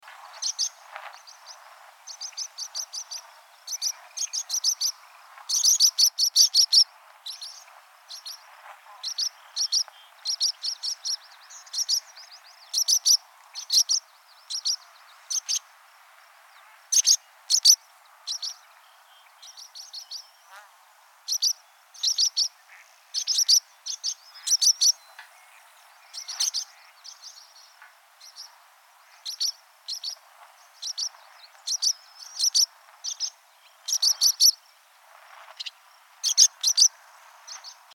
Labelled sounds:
Barn Swallow (Hirundo rustica)
- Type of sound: call
- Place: Arrowwood NWR, Stutsman Co., North Dakota, United States
- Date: 2007-06-14 17:00